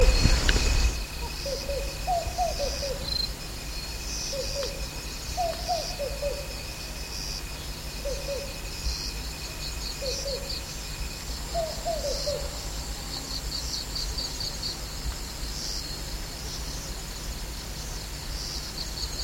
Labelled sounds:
Timor Boobook (Ninox fusca)
- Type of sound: song
- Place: near Los Palos, East Timor
- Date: 2005-05-06